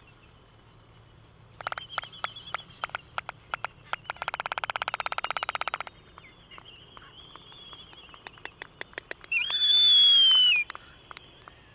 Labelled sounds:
Laysan Albatross (Phoebastria immutabilis)